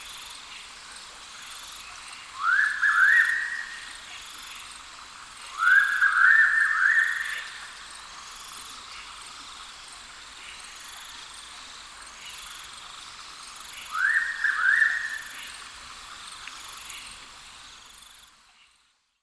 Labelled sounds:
Noisy Pitta (Pitta versicolor)
- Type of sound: song